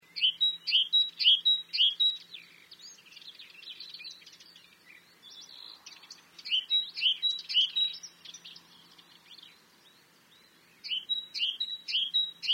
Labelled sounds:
Great Tit (Parus major)
- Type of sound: song
- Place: Coll del Bruc, Anoia, Catalunya, Spain
- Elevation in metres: 650
- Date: 2017-03-28 18:08